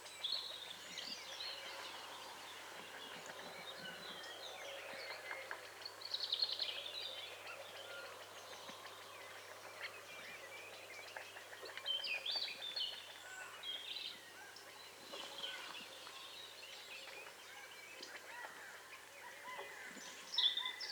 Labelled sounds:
California Quail (Callipepla californica)